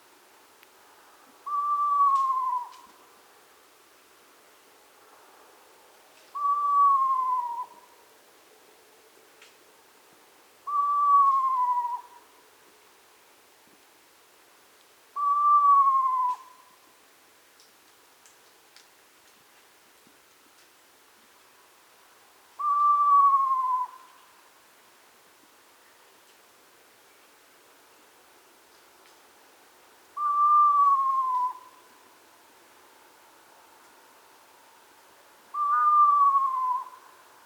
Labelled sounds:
Eastern Screech Owl (Megascops asio)
- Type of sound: call
- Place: Kettle Moraine State Park, South Unit, Waukesha Co., Wisconsin, United States
- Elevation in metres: 280
- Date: 2013-11-03 05:00
- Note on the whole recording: Whinny calls. Unusual vocalization at 2:36